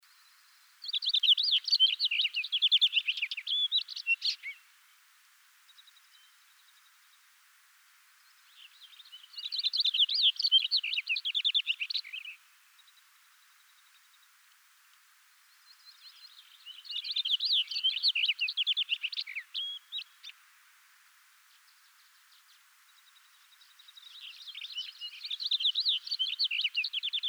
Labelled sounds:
Cassin's Finch (Haemorhous cassinii)
- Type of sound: imitation, song
- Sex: male
- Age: adult
- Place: Lamoille Canyon, Ruby Mountains, Nevada, United States
- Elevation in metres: 2700
- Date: 2018-06-11 07:32
- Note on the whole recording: adult male singing from an exposed perch on a 5m limber pine; flew off with a call at 1:11